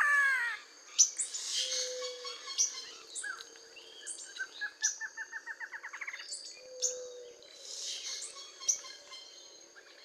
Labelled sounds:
Great Antshrike (Taraba major)
- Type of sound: song